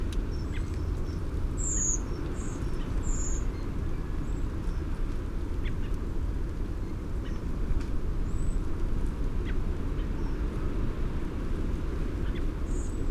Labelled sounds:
Redwing (Turdus iliacus)
- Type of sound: call
- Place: Ryedale District (near Helperthorpe), North Yorkshire, England, United Kingdom
- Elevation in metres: 80
- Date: 2009-01-27
- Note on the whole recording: Redwing call ... not filtered ... parabolic ... background noise ... recorded early morning